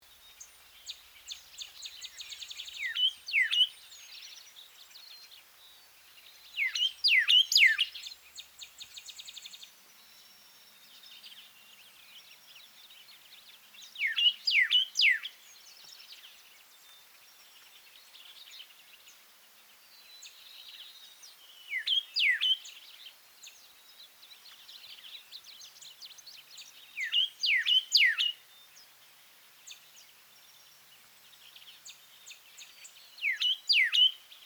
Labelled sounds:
Pyrrhuloxia (Cardinalis sinuatus)
- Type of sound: song
- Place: Santa Margarita Ranch, Pima County, Arizona, United States
- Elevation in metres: 1100
- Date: 2019-07-31 08:00
- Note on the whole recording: About 15m away in mesquite bosque